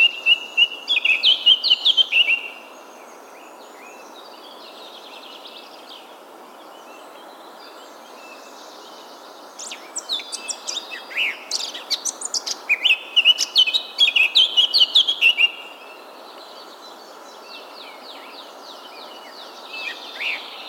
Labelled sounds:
Eurasian Blackcap (Sylvia atricapilla)
- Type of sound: song